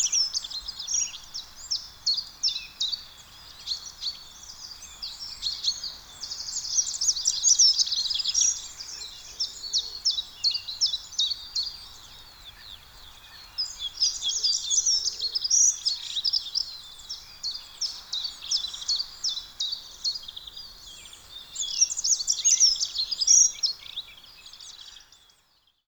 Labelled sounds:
Dunnock (Prunella modularis)